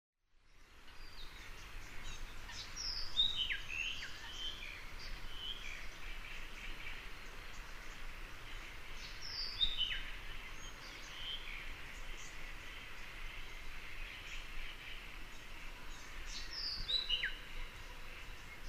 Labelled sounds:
Brown Thornbill (Acanthiza pusilla)
- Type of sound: song
- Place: Waterworks Reserve, Hobart, Tasmania, Australia
- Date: 2023-11-01 17:00